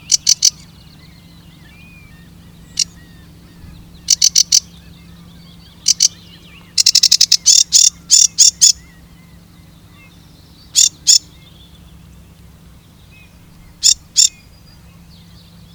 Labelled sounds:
Sedge Warbler (Acrocephalus schoenobaenus)